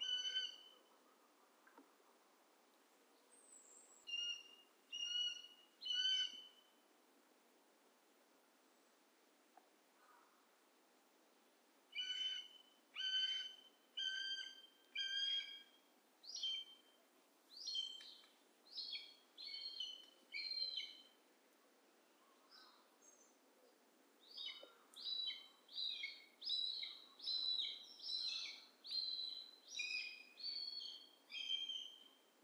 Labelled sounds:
Common Buzzard (Buteo buteo)
- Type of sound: call